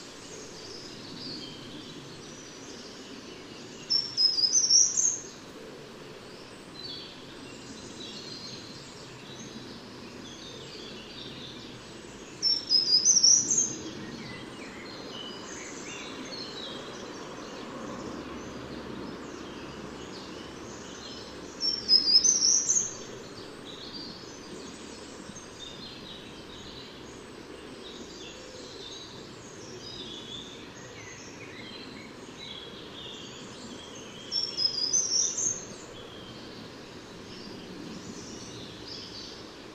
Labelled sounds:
Short-toed Treecreeper (Certhia brachydactyla)
- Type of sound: song